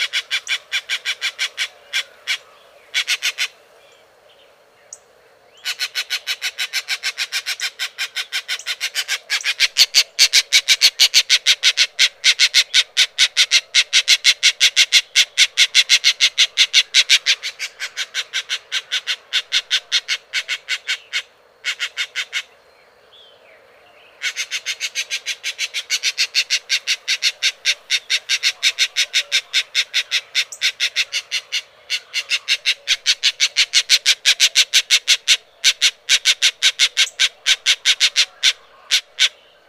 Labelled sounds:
Green Jay (Cyanocorax luxuosus)
- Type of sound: call